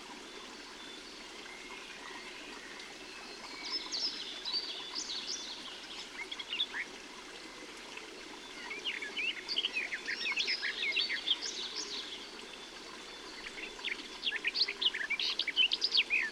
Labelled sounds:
Garden Warbler (Sylvia borin)
- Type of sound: song